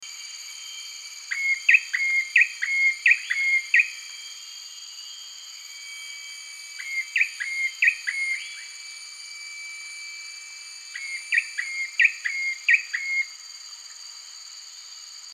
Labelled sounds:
Rufous-tailed Tailorbird (Orthotomus sericeus)
- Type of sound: song
- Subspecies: hesperius
- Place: Johor, Panti Forest Reserve, Bunker Trail, c.1km, Malaysia
- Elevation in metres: 30
- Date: 2013-03-23 08:16